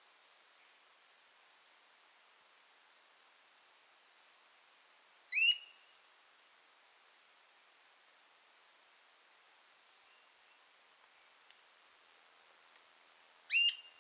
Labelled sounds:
Nutting's Flycatcher (Myiarchus nuttingi)
- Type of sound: call